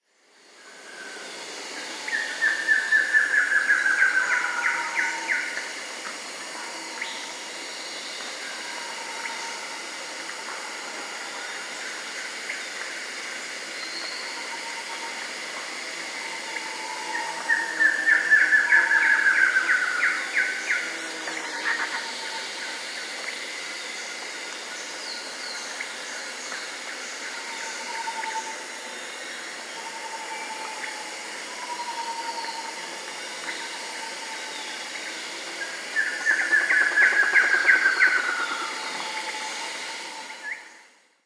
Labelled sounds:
Scarlet-rumped Trogon (Harpactes duvaucelii)
- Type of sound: song
- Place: Trail to Krung Ching Waterfall, Khao Luang National Park, Thailand
- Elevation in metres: 300
- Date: 2016-04-20 08:30